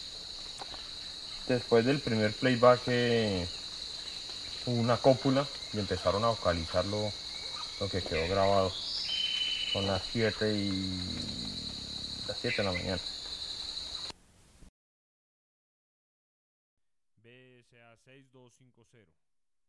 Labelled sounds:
White-breasted Wood Wren (Henicorhina leucosticta)
- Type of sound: song